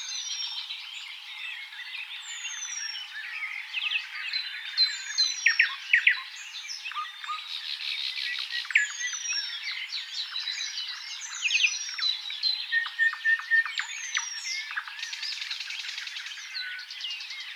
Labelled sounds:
Eurasian Penduline Tit (Remiz pendulinus)
- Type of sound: call